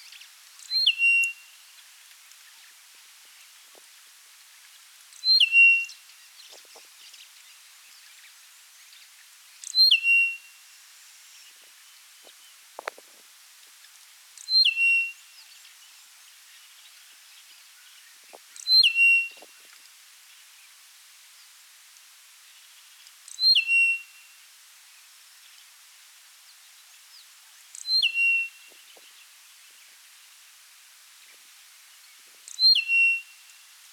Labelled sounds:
Rosy-patched Bushshrike (Telophorus cruentus)
- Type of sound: song
- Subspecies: cathemagmenus
- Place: Kuldip stream, Rhino Valley, Tsavo West National Park, Taita-Taveta County, Kenya
- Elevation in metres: 850
- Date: 2022-11-25 16:49